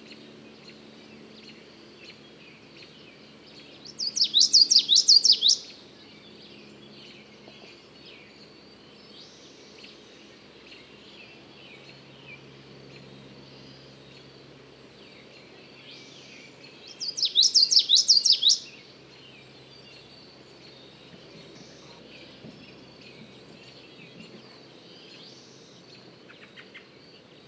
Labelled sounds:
Common Yellowthroat (Geothlypis trichas)
- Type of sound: song